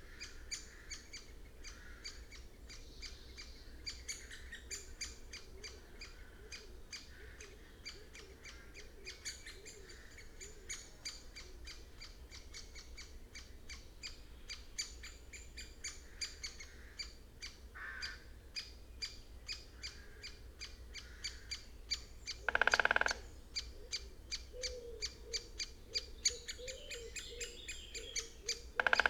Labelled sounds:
Great Spotted Woodpecker (Dendrocopos major)